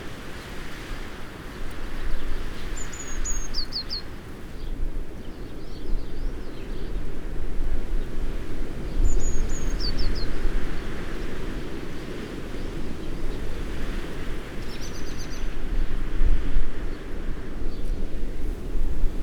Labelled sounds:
Eurasian Blue Tit (Cyanistes caeruleus)
- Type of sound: call, song
- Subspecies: obscurus
- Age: adult
- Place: Ryedale District (near Helperthorpe), North Yorkshire, England, United Kingdom
- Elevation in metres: 80
- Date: 2020-04-13 05:56
- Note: Blue tit song ... call ..? dpa 4060s in parabolic to MixPre3 ... not filtered ... background noise